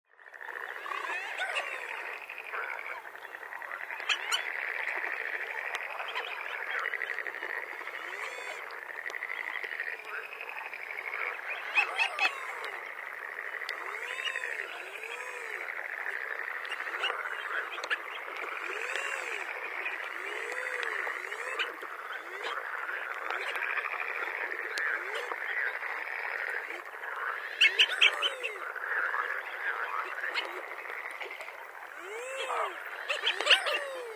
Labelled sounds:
Common Pochard (Aythya ferina)
- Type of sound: call, song
- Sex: female, male
- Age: adult
- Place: Gmina Cyców, łęczyński, Lubelskie, Poland
- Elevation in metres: 170
- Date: 2020-05-01 06:00
- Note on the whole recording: Group of males displaying to the females